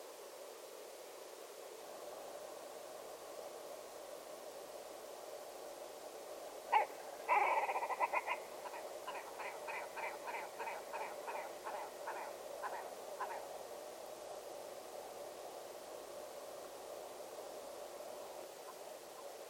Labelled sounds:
Willow Ptarmigan (Lagopus lagopus)